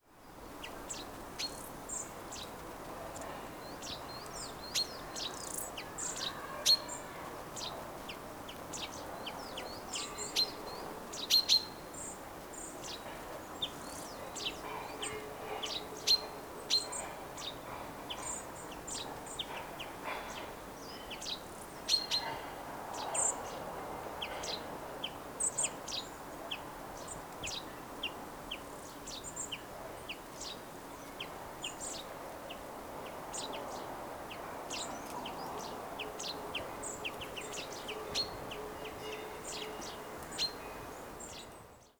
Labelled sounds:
Common Chaffinch (Fringilla coelebs)
- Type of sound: call, flight call
- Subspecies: coelebs
- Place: Puerto de Navacerrada, Cercedilla, Comunidad de Madrid, Spain
- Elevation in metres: 1800
- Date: 2016-08-13 17:35